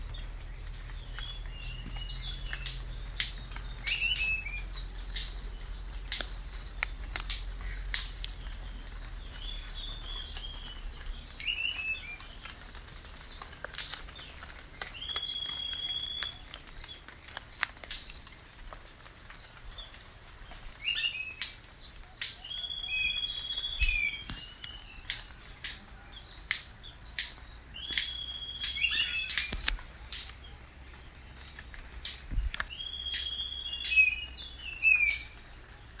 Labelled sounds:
Orange-collared Manakin (Manacus aurantiacus)
- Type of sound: wing snaps
- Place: Bahía Drake, Puntarenas, Costa Rica
- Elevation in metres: 40
- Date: 2020-01-23 07:30